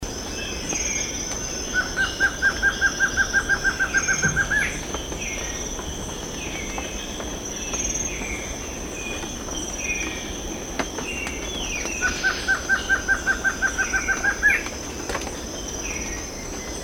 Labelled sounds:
Black-crowned Antshrike (Thamnophilus atrinucha)
- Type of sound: song
- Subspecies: atrinucha
- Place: Pichincha: Río Guaycuyacu, Ecuador
- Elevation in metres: 515
- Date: 2023-04-04 06:10